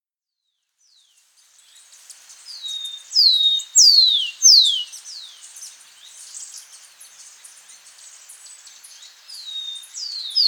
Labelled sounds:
Rufous-collared Sparrow (Zonotrichia capensis)
- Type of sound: song
- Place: Reserva Rio Blanco, Aguas de Manizales, Manizales, Colombia
- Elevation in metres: 2600
- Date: 2017-11-30 06:02
- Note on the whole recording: Faint replies from others. High-pass filter